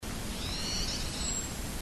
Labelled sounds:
Hutton's Vireo (Vireo huttoni)
- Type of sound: call
- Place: East Sooke Park, Vancouver Island, B.C., Canada
- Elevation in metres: 160
- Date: 2011-10-14 08:00